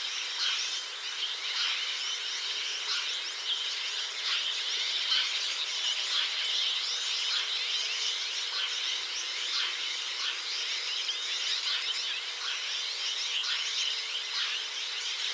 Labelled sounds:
Twite (Linaria flavirostris)